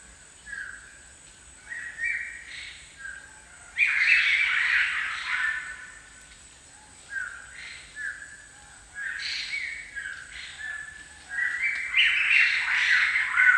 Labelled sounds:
White-crested Laughingthrush (Garrulax leucolophus)
- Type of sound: call